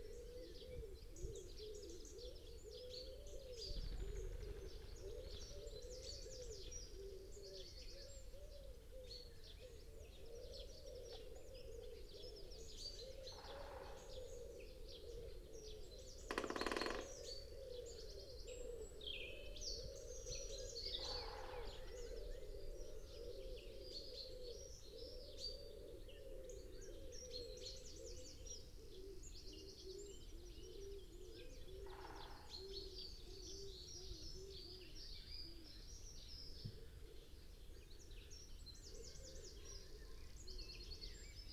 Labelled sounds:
Great Spotted Woodpecker (Dendrocopos major)
- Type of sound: drumming